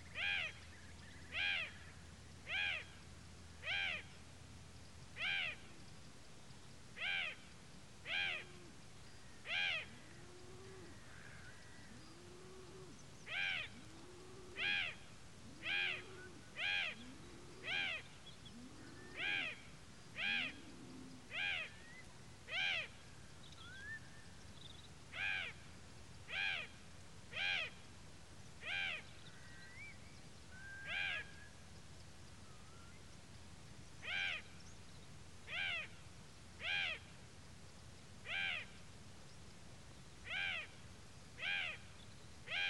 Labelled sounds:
Northern Raven (Corvus corax)
- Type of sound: call